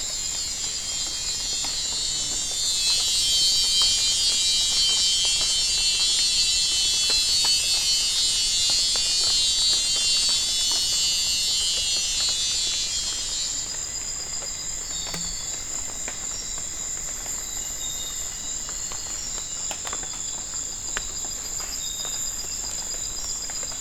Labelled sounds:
Bar-bellied Woodcreeper (Hylexetastes stresemanni)
- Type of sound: song